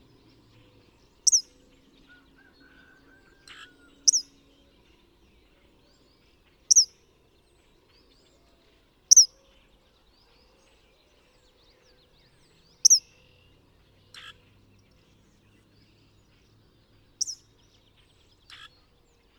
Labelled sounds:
Eastern Kingbird (Tyrannus tyrannus)
- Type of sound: call